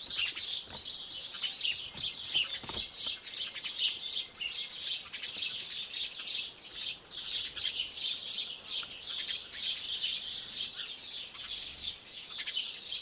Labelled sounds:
House Sparrow (Passer domesticus)